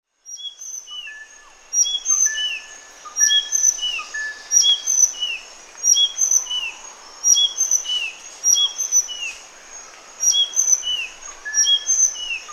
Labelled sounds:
Sunda Blue Flycatcher (Cyornis caerulatus)
- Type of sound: song
- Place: Danum Valley, Sabah, Borneo, Malaysia
- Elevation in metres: 300